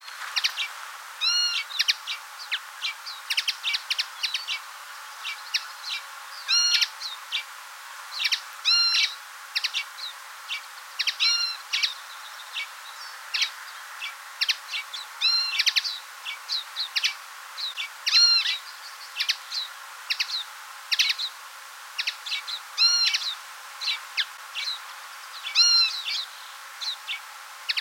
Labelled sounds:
Common Linnet (Linaria cannabina)
- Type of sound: call, flight call, song
- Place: Kringel, Heligoland, Schleswig-Holstein, Germany
- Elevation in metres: 10
- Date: 2017-06-18 11:30